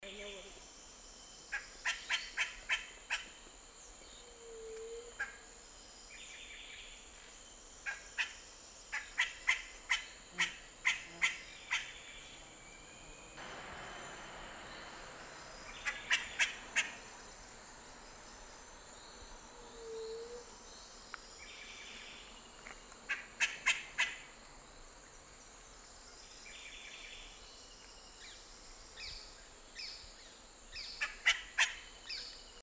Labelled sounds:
Yellow-rumped Cacique (Cacicus cela)
- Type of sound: call
- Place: Río Mono Bridge, Bayano, Eastern Panama, Panama
- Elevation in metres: 50
- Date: 2011-04-11